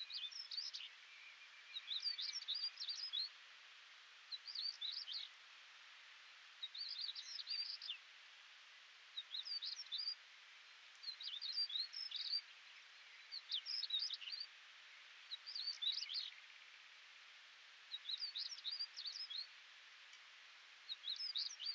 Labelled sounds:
European Stonechat (Saxicola rubicola)
- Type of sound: song